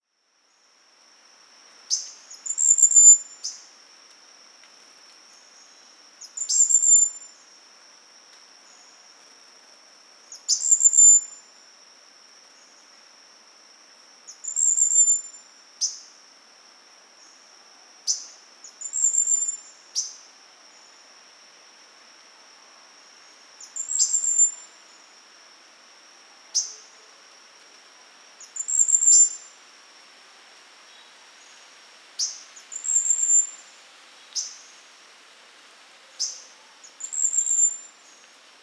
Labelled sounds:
Sulawesi Bush Warbler (Locustella castanea)
- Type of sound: call, song
- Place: Gunung Ambang, Sulawesi, Indonesia
- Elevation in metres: 1350
- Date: 2023-07-28 14:11